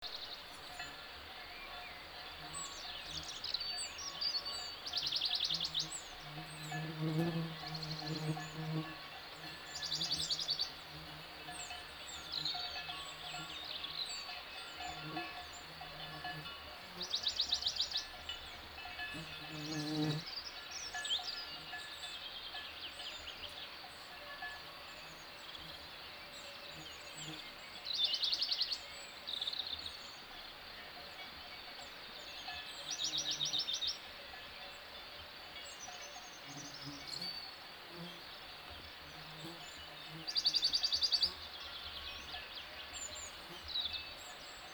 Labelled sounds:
Western Bonelli's Warbler (Phylloscopus bonelli)
- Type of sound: song
- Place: Val-Maravel, Drome, Rhone-Alpes, France
- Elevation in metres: 1400
- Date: 2013-07-09 10:00